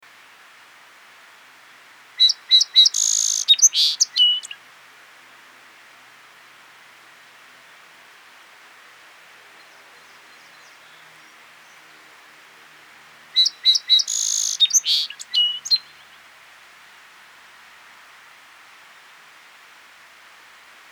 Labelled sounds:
Song Sparrow (Melospiza melodia)
- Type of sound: song
- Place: Yampa River Botanic Park, Routt Co, Colorado, United States
- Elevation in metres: 2100
- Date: 2015-04-25 09:58
- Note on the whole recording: Same individual as XC363141